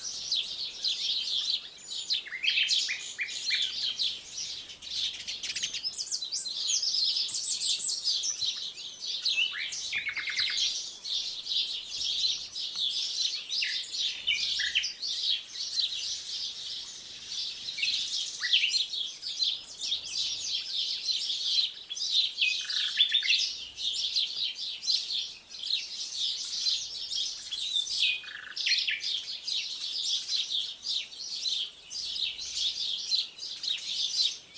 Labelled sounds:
House Sparrow (Passer domesticus)